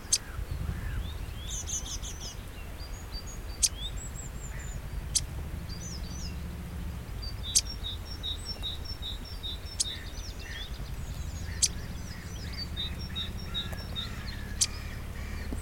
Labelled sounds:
Cetti's Warbler (Cettia cetti)
- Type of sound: call